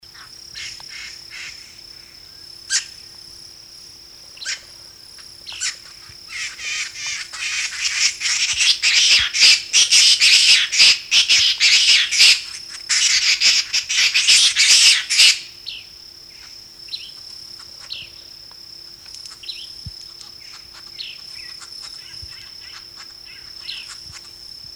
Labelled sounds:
Fasciated Wren (Campylorhynchus fasciatus)
- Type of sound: call, song
- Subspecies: pallescens
- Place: El Oro: El Cubo, Arenillas Ecological Reserve, Ecuador
- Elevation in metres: 30
- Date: 2002-08-04 06:10